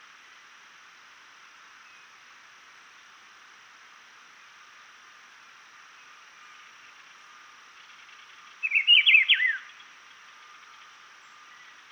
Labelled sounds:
Rufous-browed Peppershrike (Cyclarhis gujanensis)
- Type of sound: call